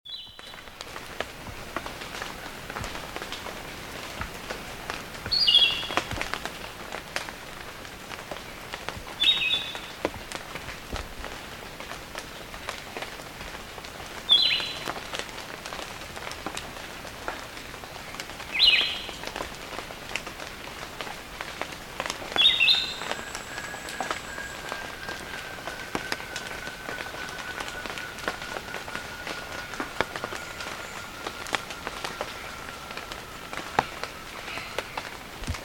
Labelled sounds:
Andean Solitaire (Myadestes ralloides)